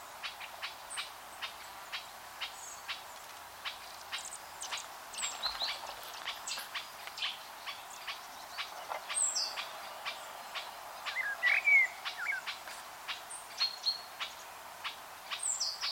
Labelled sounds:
Garden Warbler (Sylvia borin)
- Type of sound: call
- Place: Alhagen våtmark, Nynäshamn, Södermanland, Sweden
- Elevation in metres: 10
- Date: 2014-07-22 06:30
- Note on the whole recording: Zoom H6 Intern mics Wetland area